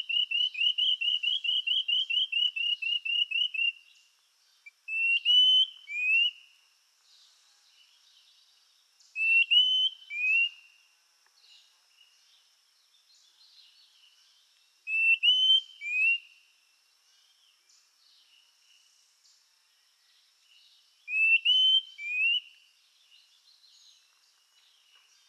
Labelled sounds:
Greater Pewee (Contopus pertinax)